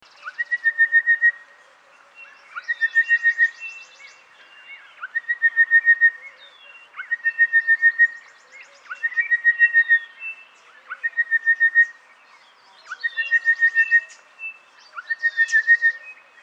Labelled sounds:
Orange-breasted Bushshrike (Chlorophoneus sulfureopectus)
- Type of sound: song
- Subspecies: similis
- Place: Mkhuze Game Reserve, Kwazulu-Natal, South Africa
- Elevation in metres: 120
- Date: 2019-11-07 09:16